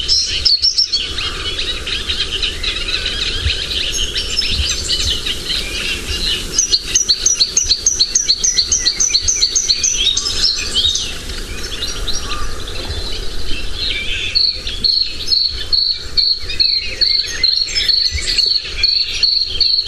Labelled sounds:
Bluethroat (Luscinia svecica)
- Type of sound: song